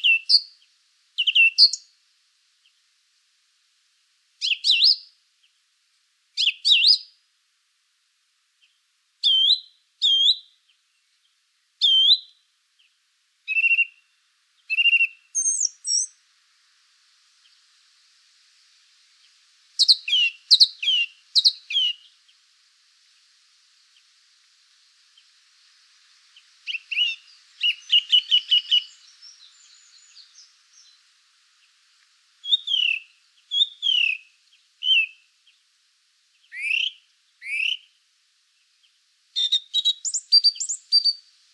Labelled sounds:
Song Thrush (Turdus philomelos)
- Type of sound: song